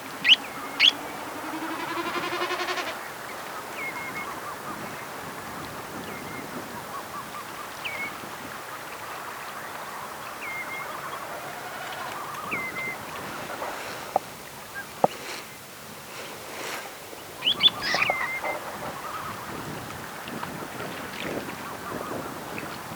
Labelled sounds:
Purple Sandpiper (Calidris maritima)
- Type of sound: call
- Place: Flatey Island, Iceland
- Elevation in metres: 0
- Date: 2018-07-17 10:00